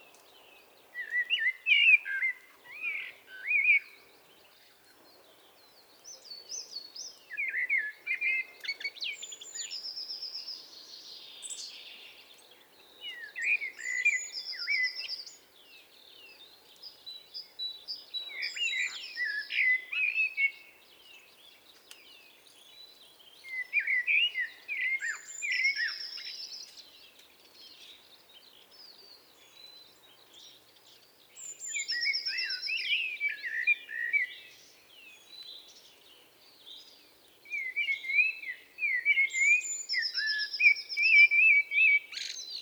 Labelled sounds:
Common Blackbird (Turdus merula)
- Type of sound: song